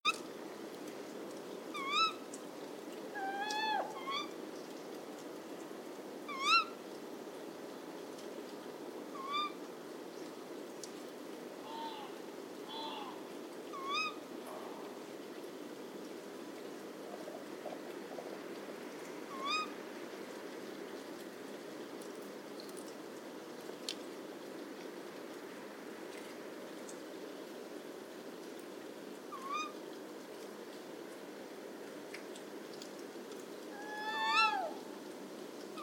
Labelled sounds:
Tawny Owl (Strix aluco)
- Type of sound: call, song, subsong
- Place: Geel, Antwerpen, Vlaanderen, Belgium
- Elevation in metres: 20
- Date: 2021-02-14 20:30